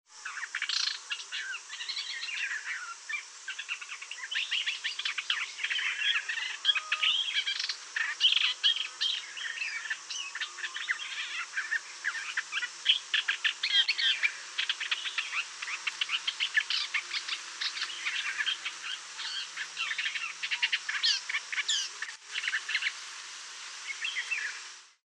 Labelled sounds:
Thick-billed Warbler (Arundinax aedon)
- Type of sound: song
- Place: Road to Chidya Tapu, South Andaman County, Andaman and Nicobar Islands, India
- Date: 2017-04-25 8:00